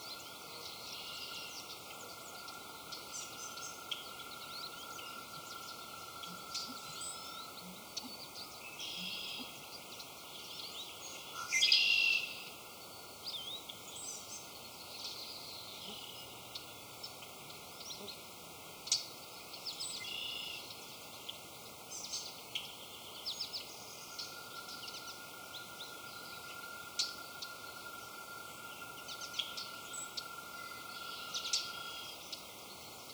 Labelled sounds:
American Bittern (Botaurus lentiginosus)
- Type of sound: song